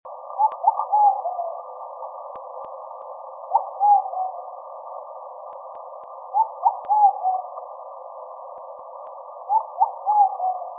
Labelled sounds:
Ruddy Pigeon (Patagioenas subvinacea)
- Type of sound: song
- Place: Mindo, Pichincha, Ecuador
- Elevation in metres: 1250
- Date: 1996-07-09